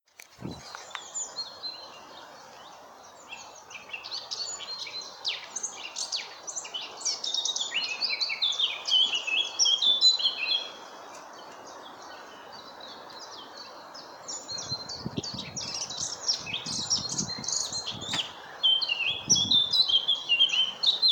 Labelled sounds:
Eurasian Blackcap (Sylvia atricapilla)
- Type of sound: song
- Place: Wrocław Voivodeship (near Wrocław), Wrocław, Województwo dolnośląskie, Poland
- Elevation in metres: 130
- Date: 2019-04-18 12:00